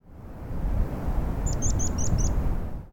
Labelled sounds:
Meadow Pipit (Anthus pratensis)
- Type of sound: call, flight call
- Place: Bay of Cádiz (near Poblado de Sancti Petri), Cádiz, Andalucía, Spain
- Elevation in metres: 10
- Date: 2024-01-15 09:30